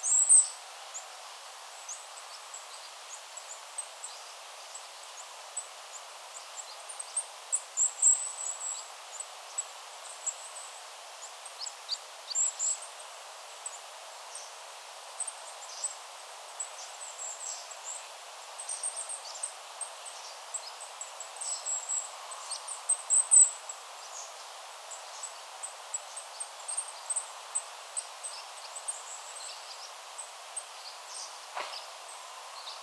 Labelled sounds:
Goldcrest (Regulus regulus)